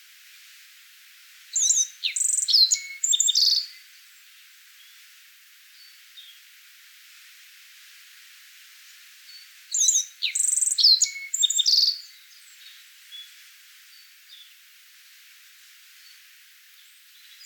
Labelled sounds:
Black-faced Bunting (Emberiza spodocephala)
- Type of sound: song
- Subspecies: personata
- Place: Lake Kussharo, Teshikaga, Hokkaido Prefecture, Japan
- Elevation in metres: 140
- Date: 2018-06-11 09:30
- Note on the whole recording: HiPass >1500 Hz NR=8db